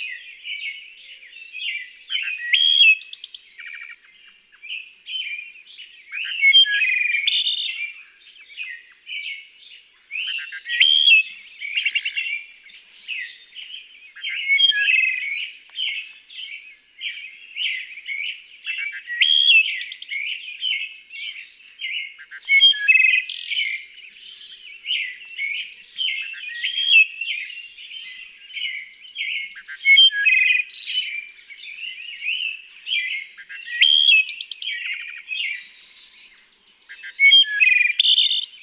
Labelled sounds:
Wood Thrush (Hylocichla mustelina)
- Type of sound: dawn song